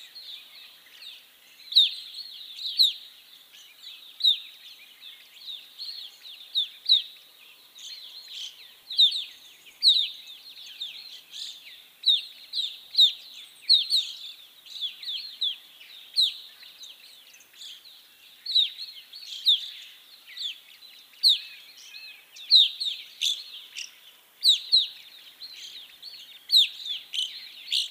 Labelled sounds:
Evening Grosbeak (Hesperiphona vespertina)
- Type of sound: call